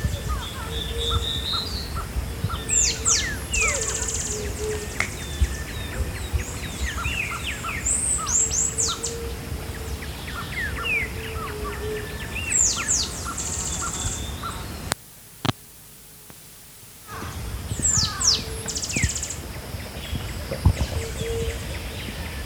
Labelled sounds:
Black-capped Sparrow (Arremon abeillei)
- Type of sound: song